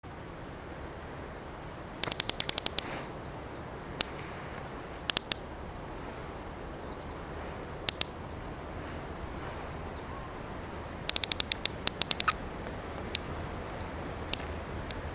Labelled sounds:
Asian Brown Flycatcher (Muscicapa dauurica)
- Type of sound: clicks its bill
- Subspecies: dauurica
- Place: Khasanskiy rayon, Primorskiy kray, Russian Federation
- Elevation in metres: 130
- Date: 2015-05-14 10:00